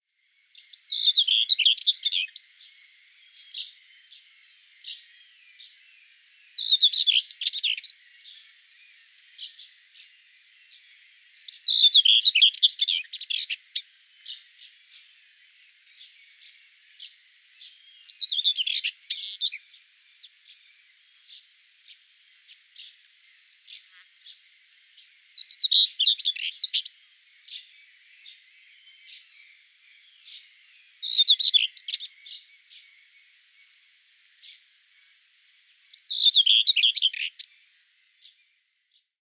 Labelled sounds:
Common Whitethroat (Curruca communis)
- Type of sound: song
- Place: Frosta, Nord-Trøndelag, Norway
- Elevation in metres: 0
- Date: 2015-07-24 13:00